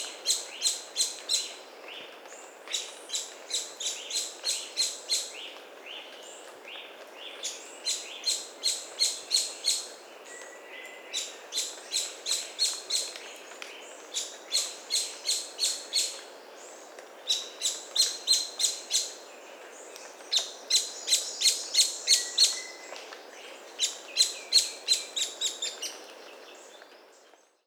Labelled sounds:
Streak-capped Treehunter (Thripadectes virgaticeps)
- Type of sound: song
- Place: Pichincha: ridge between Río Mindo and Río Nambillo, 3 km SE Mindo, Ecuador
- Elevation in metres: 1600
- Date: 2022-02-03 08:00